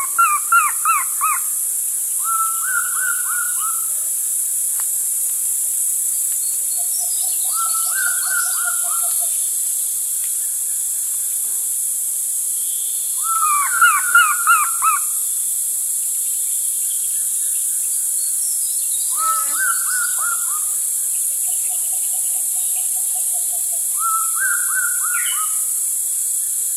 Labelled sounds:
Coquerel's Coua (Coua coquereli)
- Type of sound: song